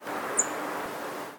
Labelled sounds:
Song Thrush (Turdus philomelos)
- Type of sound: nocturnal flight call
- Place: Montpellier, Hérault, Languedoc-Roussillon, France
- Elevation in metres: 50
- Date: 2019-03-09 23:00